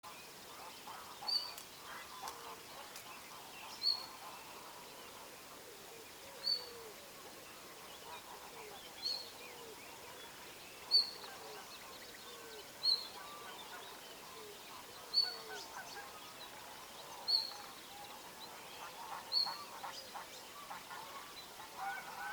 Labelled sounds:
Thrush Nightingale (Luscinia luscinia)
- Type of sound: alarm call
- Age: adult
- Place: Razdol'noe, Poretskiy Rayon, Chuvashia Republic, Russian Federation
- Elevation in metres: 130
- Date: 2023-07-08 05:30